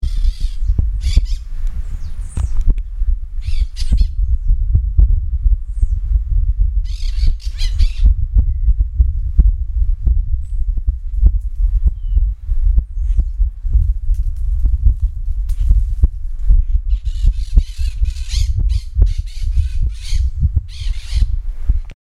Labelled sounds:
Peach-fronted Parakeet (Eupsittula aurea)
- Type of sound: call
- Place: Iporá, State of Goiás, Brazil
- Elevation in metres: 600
- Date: 2015-01-20 08:58
- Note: The specimens were recorded in cerrado sensu strictu at IF goiano school farm. In the company of Iago Bueno Magalhães and Ruan Henrique Silveira Martins